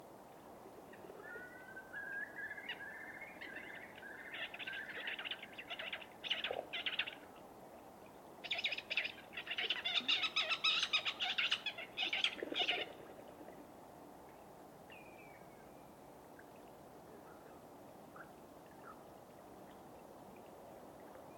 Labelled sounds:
Black-tailed Godwit (Limosa limosa)
- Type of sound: call
- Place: Rossleague, Cork, County Cork, Ireland
- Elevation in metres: 10
- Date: 2022-12-10 03:00